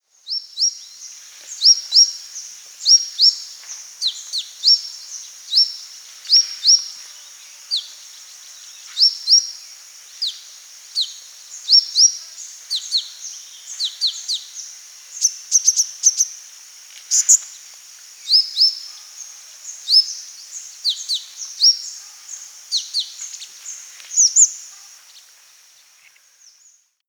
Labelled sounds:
Purple-throated Sunbird (Leptocoma sperata)
- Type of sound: call, song
- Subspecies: trochilus
- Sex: male
- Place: Cayulo Streamside Trail, near Puerto Princesa, Palawan, MIMAROPA, Philippines
- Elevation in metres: 30
- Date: 2024-03-20 07:33